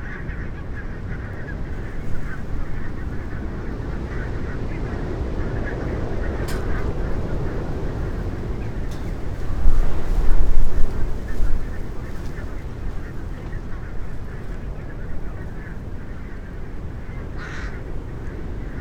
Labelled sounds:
Barnacle Goose (Branta leucopsis)